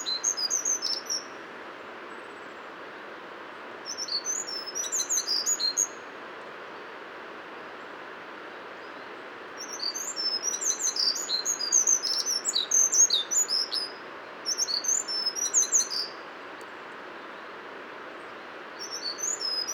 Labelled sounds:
Plumbeous Water Redstart (Phoenicurus fuliginosus)
- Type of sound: song